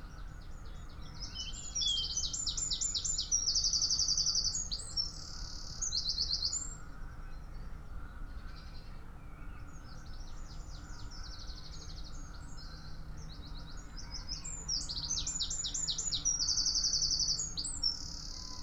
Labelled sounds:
Eurasian Wren (Troglodytes troglodytes)
- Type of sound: song